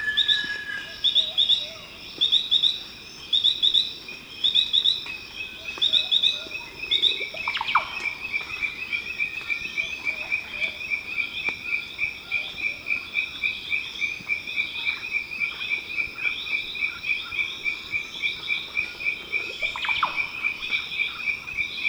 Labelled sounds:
Black-faced Antthrush (Formicarius analis)
- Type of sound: song